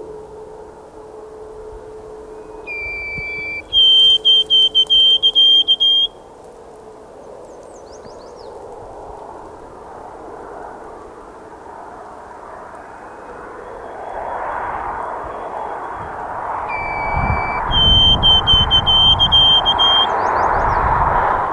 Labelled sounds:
White-throated Sparrow (Zonotrichia albicollis)
- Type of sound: song